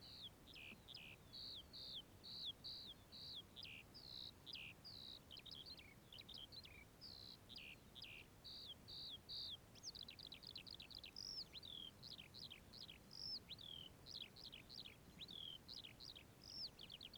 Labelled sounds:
Eurasian Skylark (Alauda arvensis)
- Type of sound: song